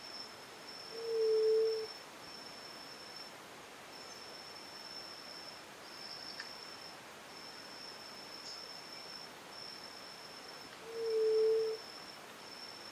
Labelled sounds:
White-tipped Dove (Leptotila verreauxi)
- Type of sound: song
- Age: adult
- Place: Cristianópolis, Fazenda Marco Polo - Goiás, Brazil
- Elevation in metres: 800
- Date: 2022-07-08 16:38